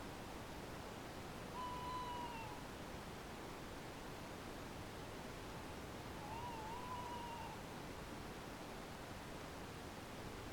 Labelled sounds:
Tawny Owl (Strix aluco)
- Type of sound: song
- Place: Great Britain (near London), Greater London, England, United Kingdom
- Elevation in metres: 70
- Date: 2021-03-18 02:31